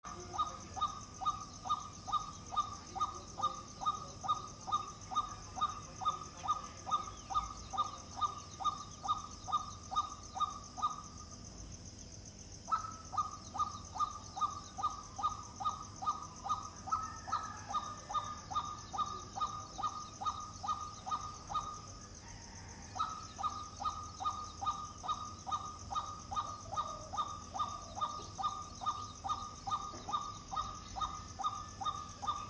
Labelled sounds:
White-breasted Waterhen (Amaurornis phoenicurus)
- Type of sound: call
- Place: Ambikapur, Surajpur, Chhattisgarh, India
- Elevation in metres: 600
- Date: 2020-08-18 06:00